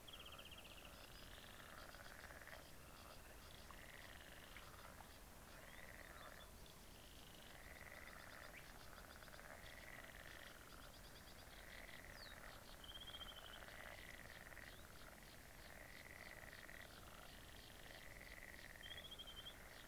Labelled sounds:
Baillon's Crake (Zapornia pusilla)
- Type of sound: song